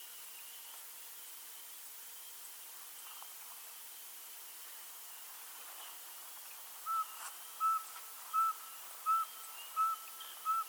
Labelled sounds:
Yungas Pygmy Owl (Glaucidium bolivianum)
- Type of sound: song